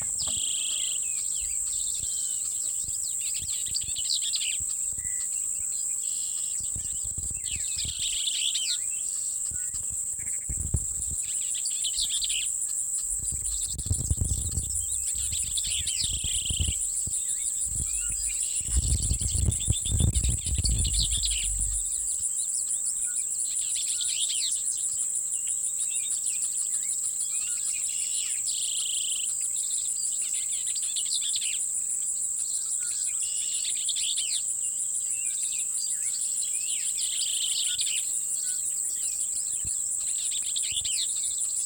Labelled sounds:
Bell's Vireo (Vireo bellii)
- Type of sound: song
- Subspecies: bellii
- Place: 4 (near Mansfield), Red River Parish, Louisiana, United States
- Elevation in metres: 40
- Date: 2015-06-28 09:36
- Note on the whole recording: Breeding. Third and 4th males of day- distant male singing to east at 1:09 Best noise-less stretch after 0:21